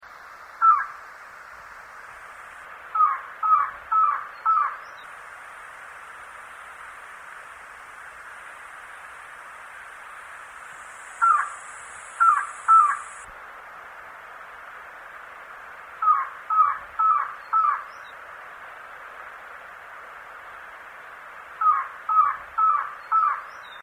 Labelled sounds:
Mountain Trogon (Trogon mexicanus)
- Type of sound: song
- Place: Área Natural Río Sapo, Arambala, Morazán, El Salvador
- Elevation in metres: 750
- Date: 2001-05-13 16:30